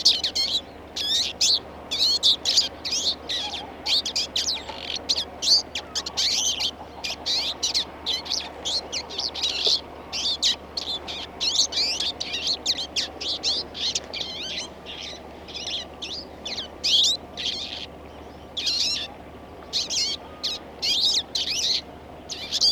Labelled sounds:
Twite (Linaria flavirostris)
- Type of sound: song